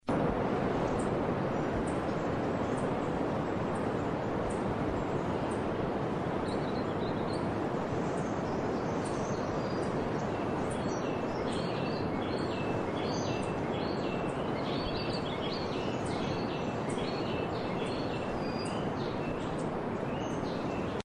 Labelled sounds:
Golden-collared Honeycreeper (Iridophanes pulcherrimus)
- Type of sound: call
- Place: Manu Road nr San Pedro, Peru
- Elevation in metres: 1400
- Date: 2006-05-17 10:00
- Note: male calling in canopy